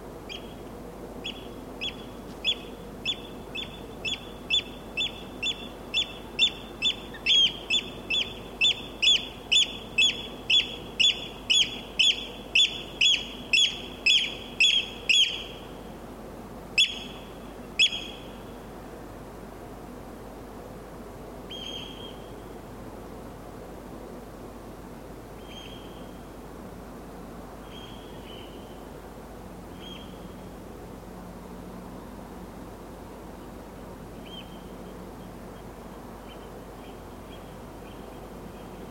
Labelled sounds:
Eurasian Oystercatcher (Haematopus ostralegus)
- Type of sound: call